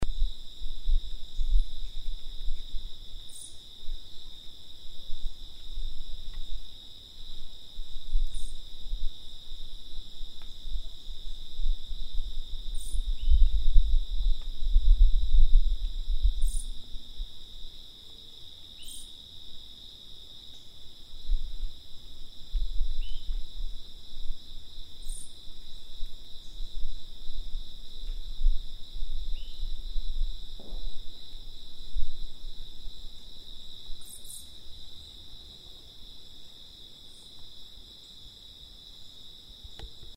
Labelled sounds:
Turquoise Dacnis (Dacnis hartlaubi)
- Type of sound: call
- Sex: male
- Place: Reserva Forestal Protectora (RFP) Cerro de Quininí, Tibacuy, Cundinamarca, Colombia
- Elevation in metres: 1700
- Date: 2014-01-12 16:30